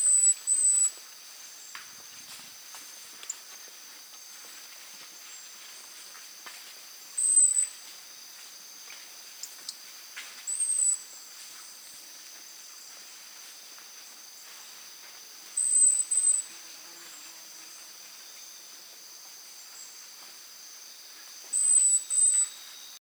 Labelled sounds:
Rufous-throated Flycatcher (Ficedula rufigula)
- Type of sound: call